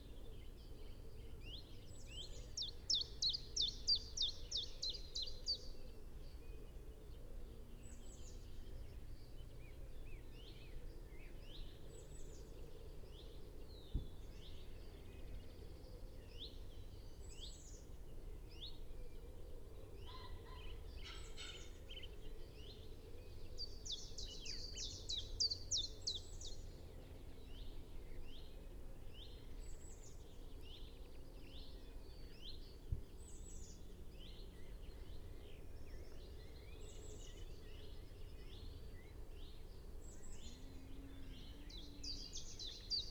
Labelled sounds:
Common Chiffchaff (Phylloscopus collybita)